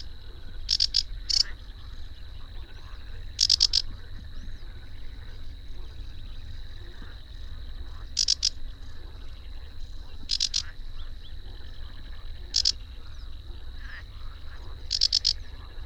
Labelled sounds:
Sedge Warbler (Acrocephalus schoenobaenus)
- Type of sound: song